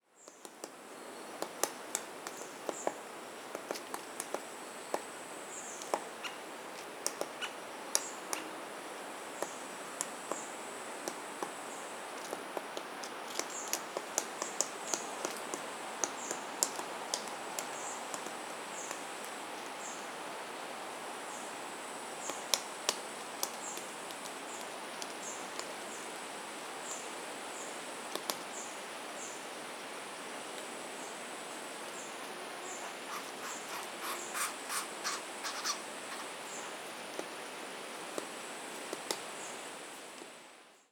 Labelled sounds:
Eurasian Three-toed Woodpecker (Picoides tridactylus)
- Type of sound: begging call, call
- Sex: female
- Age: adult, juvenile
- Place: Białowieża Forest (near Budy Leśne), Powiat hajnowski, Podlaskie, Poland
- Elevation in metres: 160
- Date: 2021-07-21 16:35